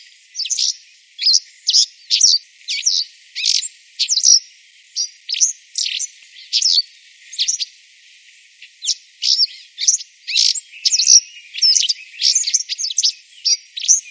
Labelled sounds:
Speckle-fronted Weaver (Sporopipes frontalis)
- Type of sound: song
- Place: Paraa, Murchinson Falls National Park, NW Uganda, Uganda
- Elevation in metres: 800
- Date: 2011-07-14 16:24
- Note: Calling from the crown of a 5m senna tree at Red Chili Camp